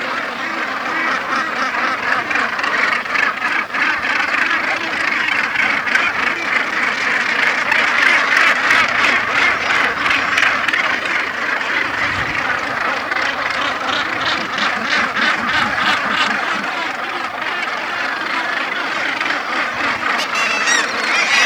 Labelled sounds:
Northern Gannet (Morus bassanus)
- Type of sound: call